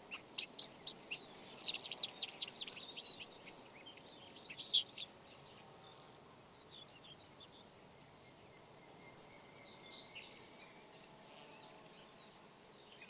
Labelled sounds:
Red-backed Shrike (Lanius collurio)